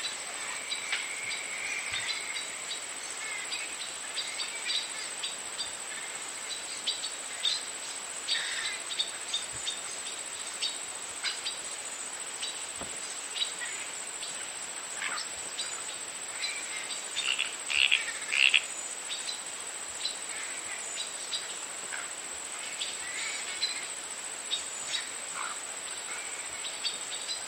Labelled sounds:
Black-tailed Tityra (Tityra cayana)
- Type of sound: song